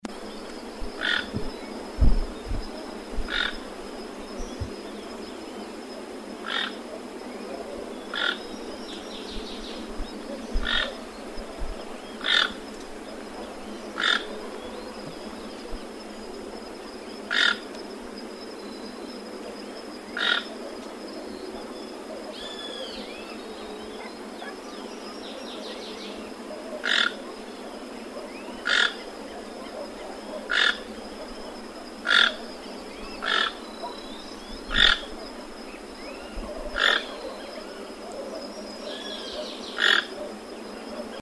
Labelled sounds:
Toco Toucan (Ramphastos toco)
- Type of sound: song
- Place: Garça, São Paulo, Brazil
- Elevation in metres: 650
- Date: 2010-10-31 10:00